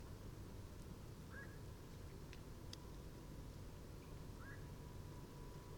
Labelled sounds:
Black-crowned Night Heron (Nycticorax nycticorax)
- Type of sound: nocturnal flight call
- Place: Saint-Junien, Haute-Vienne, Nouvelle-Aquitaine, France
- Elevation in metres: 220
- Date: 2021-10-22 01:08